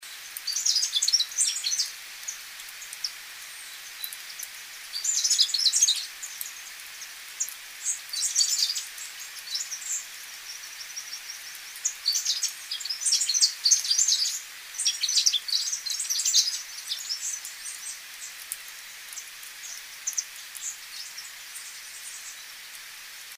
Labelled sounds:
Giant Conebill (Conirostrum binghami)
- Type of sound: song
- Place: Llanganuco Lakes, Huascarán National Park, Peru
- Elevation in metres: 4000
- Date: 2011-01-13